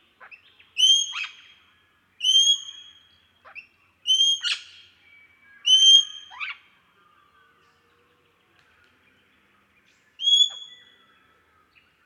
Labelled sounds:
Australian King Parrot (Alisterus scapularis)